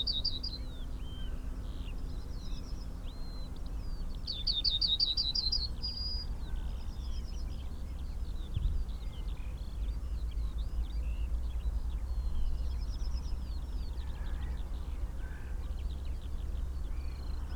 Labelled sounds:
Yellowhammer (Emberiza citrinella)